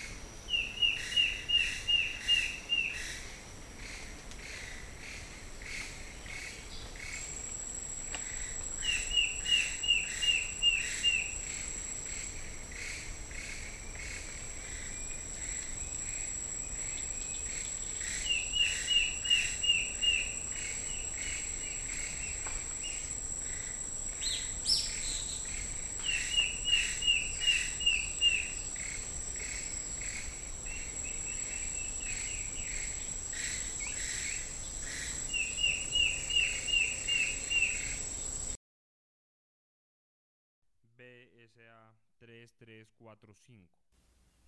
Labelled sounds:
Black-headed Antbird (Percnostola rufifrons)